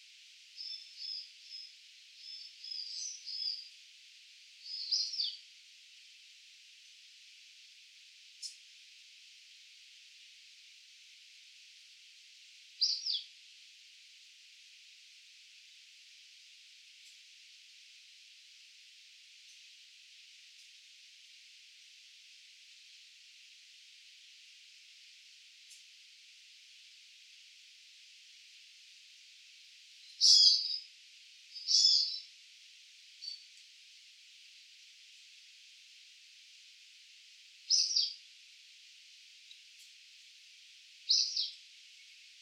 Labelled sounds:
Sulphur-bellied Flycatcher (Myiodynastes luteiventris)
- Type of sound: call